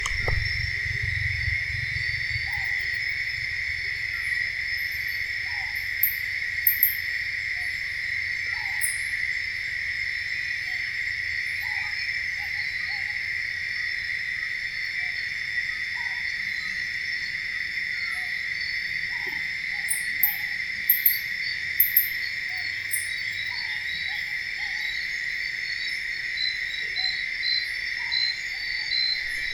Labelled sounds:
Luzon Hawk-Owl (Ninox philippensis)
- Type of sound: call
- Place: Road Near Silago Leyte, Philippines
- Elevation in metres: 50
- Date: 2018-05-29 19:00